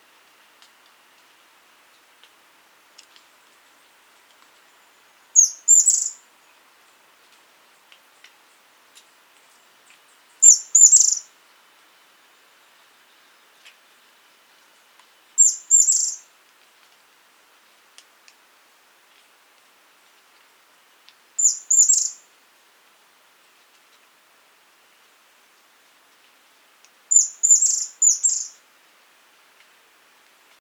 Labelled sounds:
Black-capped Tyrannulet (Phyllomyias nigrocapillus)
- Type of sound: song